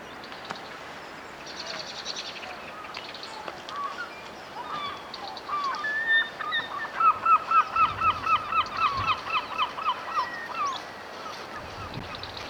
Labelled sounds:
European Herring Gull (Larus argentatus)
- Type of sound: nocturnal flight call